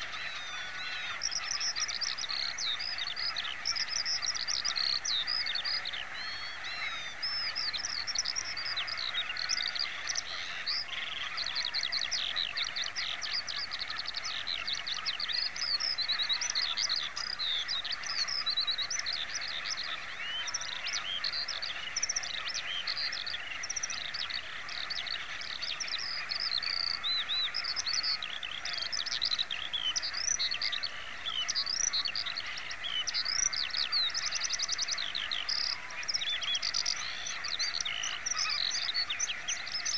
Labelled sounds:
Eurasian Skylark (Alauda arvensis)
- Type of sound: song